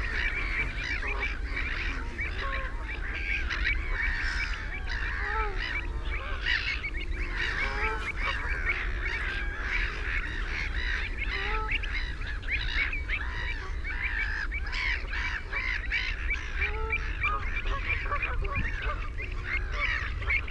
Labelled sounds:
Black-headed Gull (Chroicocephalus ridibundus)
- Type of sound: call